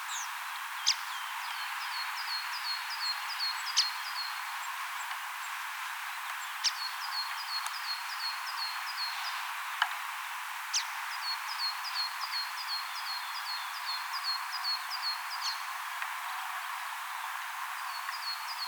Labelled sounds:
Coal Tit (Periparus ater)
- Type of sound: song